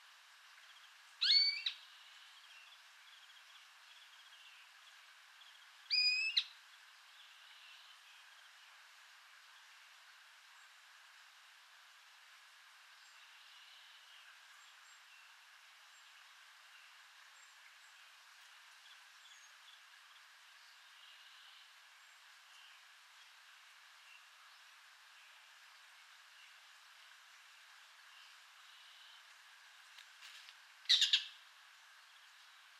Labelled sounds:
Eared Quetzal (Euptilotis neoxenus)
- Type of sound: call